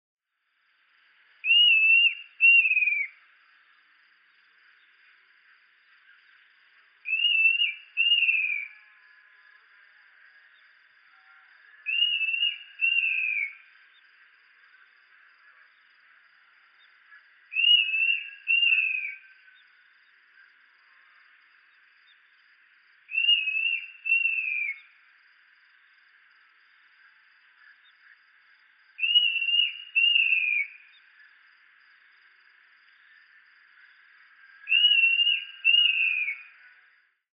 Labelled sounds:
Montane Nightjar (Caprimulgus poliocephalus)
- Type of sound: song
- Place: Lake Bishoftu, Ethiopia
- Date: 2015-12-19 5:15